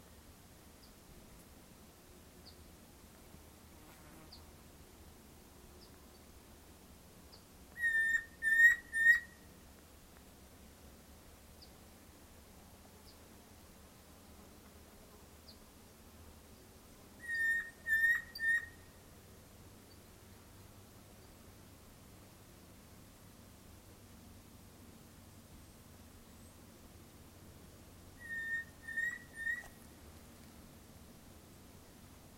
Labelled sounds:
Rufous-faced Antpitta (Grallaria erythrotis)
- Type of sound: song